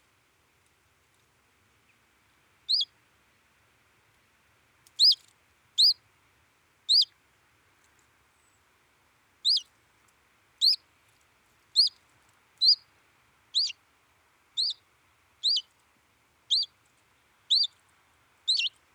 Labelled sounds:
Common Chiffchaff (Phylloscopus collybita)
- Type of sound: call